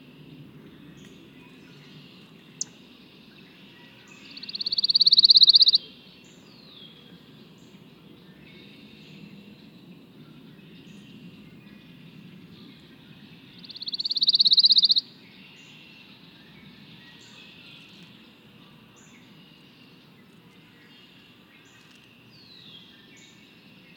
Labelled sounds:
Pine Warbler (Setophaga pinus)
- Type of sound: song
- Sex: male
- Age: adult
- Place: Beaver Brook Great Meadow, Hollis, Hillsborough County, New Hampshire, United States
- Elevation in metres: 60
- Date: 2021-04-25 08:00